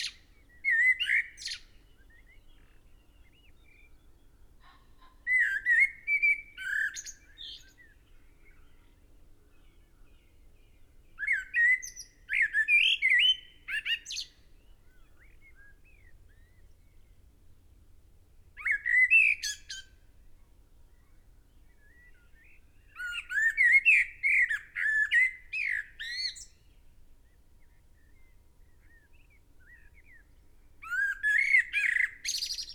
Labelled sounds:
Common Blackbird (Turdus merula)
- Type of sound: song